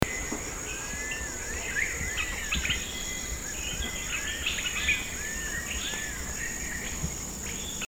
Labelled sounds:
Little Green Pigeon (Treron olax)
- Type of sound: song
- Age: adult
- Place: Kinabatangan District (near Kinabatangan), Bahagian Sandakan, Sabah, Malaysia
- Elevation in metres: 20
- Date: 2022-05-30 06:30